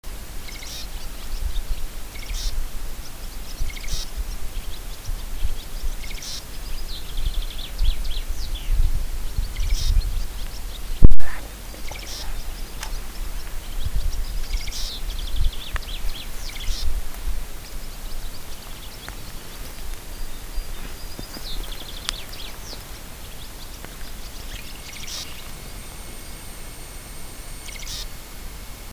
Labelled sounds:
Great Grey Shrike (Lanius excubitor)
- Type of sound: song
- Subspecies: pallidirostris
- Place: Kõrgessaare Parish, Hiiumaa, Estonia
- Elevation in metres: 10
- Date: 2010-05-15 09:00